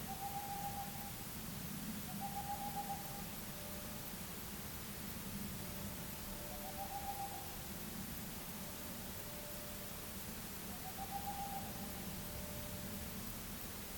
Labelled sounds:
Boreal Owl (Aegolius funereus)
- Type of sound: song